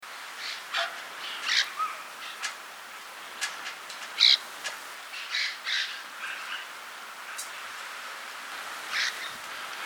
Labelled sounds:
American Cliff Swallow (Petrochelidon pyrrhonota)
- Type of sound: call
- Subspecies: pyrrhonota
- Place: Maclaran River, Denali Highway (near Cantwell), Matanuska-Susitna, Alaska, United States
- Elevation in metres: 900
- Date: 2015-06-10 06:43
- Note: Calls near nests